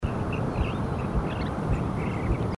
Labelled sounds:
Chestnut-collared Longspur (Calcarius ornatus)
- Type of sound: flight call
- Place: Griffith Park (near Los Angeles), Los Angeles County, California, United States
- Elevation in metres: 300
- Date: 2022-10-08 09:00